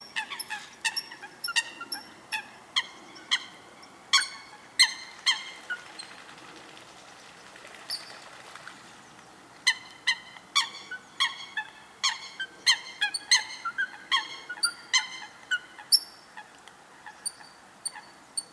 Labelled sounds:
Eurasian Coot (Fulica atra)
- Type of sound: call
- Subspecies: atra
- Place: Etang de Cessy, Cessy, Ain, France
- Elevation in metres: 500
- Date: 2014-01-24 09:00
- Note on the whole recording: Series of different calls - birds starting to get territorial again